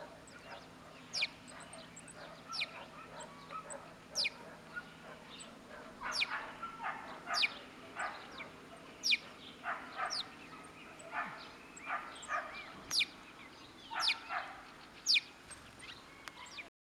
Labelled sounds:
House Sparrow (Passer domesticus)
- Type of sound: call